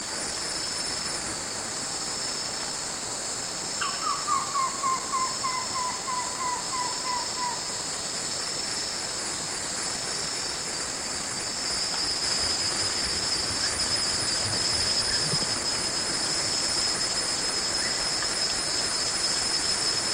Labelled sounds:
Diard's Trogon (Harpactes diardii)
- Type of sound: song
- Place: Danum Valley, Sabah, Borneo, Malaysia
- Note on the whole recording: Previously published on AVoCet as AV5186. Certainty: 100%. ID determined by: not specifically indicated; recordist normally sees birds recorded and indicates if any question; matches XC cuts. GPS: rough estimate from Google Earth. Recorded September 1990